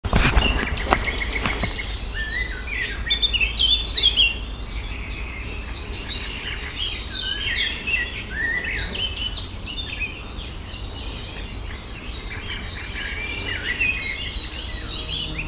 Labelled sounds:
Eurasian Blackcap (Sylvia atricapilla)
- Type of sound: song
- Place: Somogysárd, Kaposvári, Somogy County, Hungary
- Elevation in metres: 30
- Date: 2017-05-14 08:00
- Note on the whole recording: next to accommodation road from scrogs